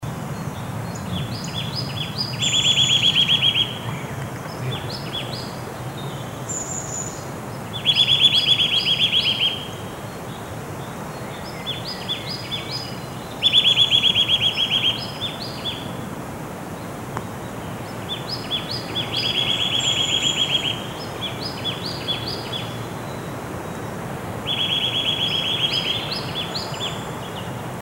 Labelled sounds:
Marsh Tit (Poecile palustris)
- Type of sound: song
- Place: Dyrehaven, Denmark
- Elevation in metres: 5
- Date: 1982-05-07